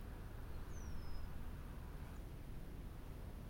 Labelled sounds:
Eurasian Penduline Tit (Remiz pendulinus)
- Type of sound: flight call
- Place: Wellerlooi, Bergen, Limburg, Netherlands
- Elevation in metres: 30
- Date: 2020-04-24 10:42